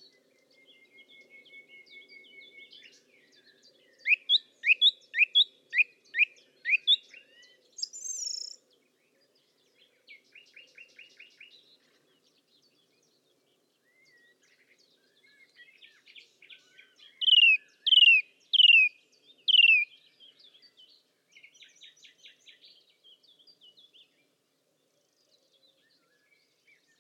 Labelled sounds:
Song Thrush (Turdus philomelos)
- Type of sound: song